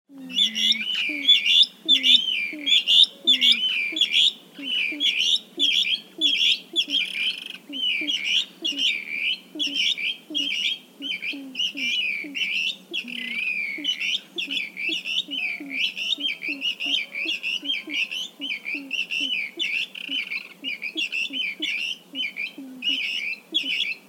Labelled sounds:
Plumbeous Rail (Pardirallus sanguinolentus)
- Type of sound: song
- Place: Banhado-São José dos Campos, Brazil
- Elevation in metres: 550
- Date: 2010-10-02 09:30